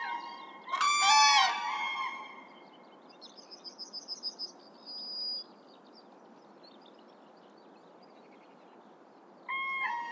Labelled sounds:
Common Crane (Grus grus)
- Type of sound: call
- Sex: female, male
- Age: adult
- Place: Dahme-Spreewald (near Heidesee), Brandenburg, Germany
- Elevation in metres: 40
- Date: 2020-02-25 08:26